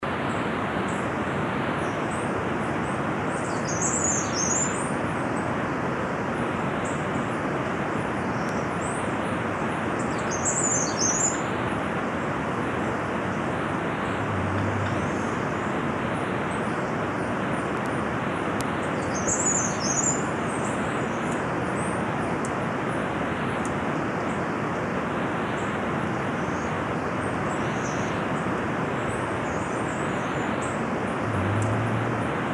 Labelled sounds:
Mountain Wren (Troglodytes solstitialis)
- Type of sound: call, song
- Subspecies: solstitialis
- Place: Napo: 4.5 km below Oyacachi, Ecuador
- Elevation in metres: 3060
- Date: 1997-04-04